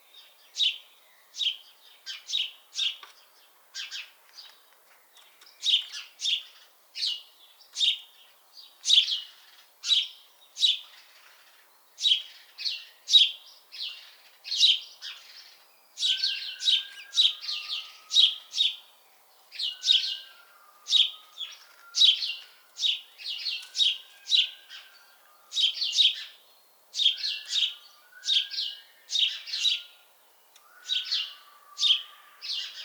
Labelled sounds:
House Sparrow (Passer domesticus)
- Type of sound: song